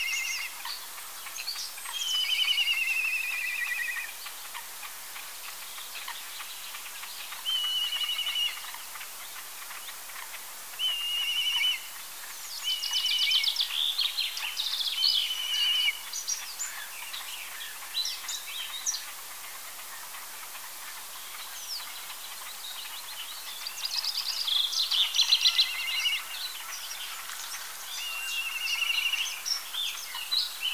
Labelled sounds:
Black Kite (Milvus migrans)
- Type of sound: call